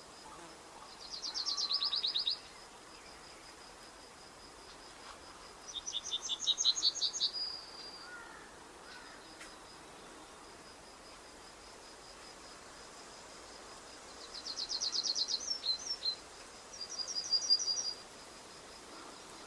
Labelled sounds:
Yellowhammer (Emberiza citrinella)
- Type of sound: song